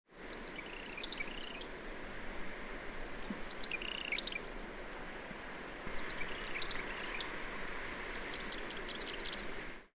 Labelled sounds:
Red-capped Robin (Petroica goodenovii)
- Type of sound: song
- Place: Yarrara Nature Conservation Reserve, Victoria, Australia
- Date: 2023-10-20 15:00